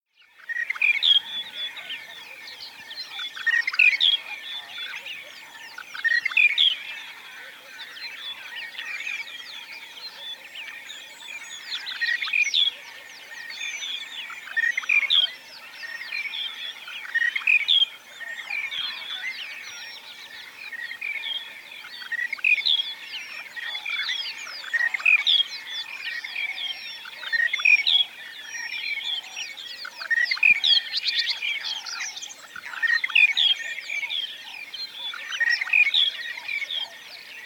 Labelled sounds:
Monotonous Lark (Mirafra passerina)
- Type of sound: song
- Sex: male
- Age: adult
- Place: Just N of Satara Rest Camp, Kruger National Park, Mpumalanga, South Africa
- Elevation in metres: 280
- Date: 1994-12-01 06:15
- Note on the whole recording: A number of male Monotonous Larks singing in open grassland with sparse trees. Original recording analogue; converted to digital. Recording modified slightly, using high pass filtering, as well as slight amplification